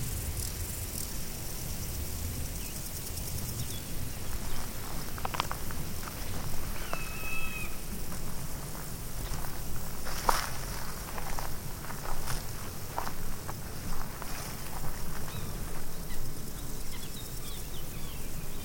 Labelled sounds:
Common Buzzard (Buteo buteo)
- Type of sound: call